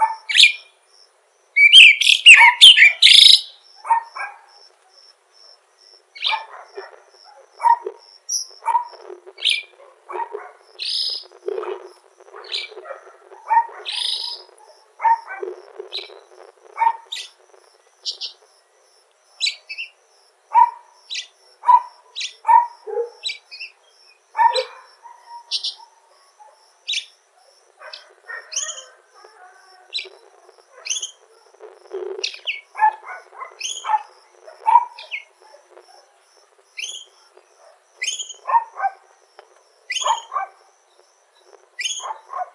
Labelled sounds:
Karoo Thrush (Turdus smithi)
- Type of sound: dogs barking